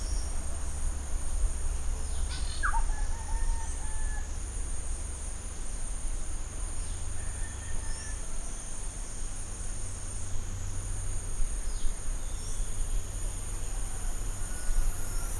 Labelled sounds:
Black-bellied Wren (Pheugopedius fasciatoventris)
- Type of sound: song